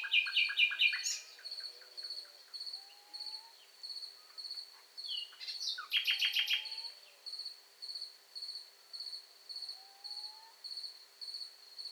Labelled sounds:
Common Nightingale (Luscinia megarhynchos)